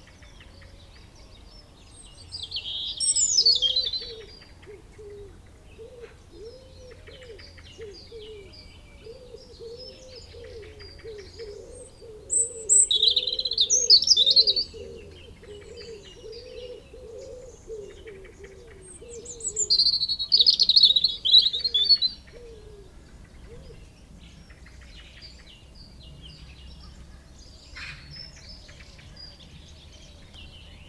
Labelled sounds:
European Robin (Erithacus rubecula)
- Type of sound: song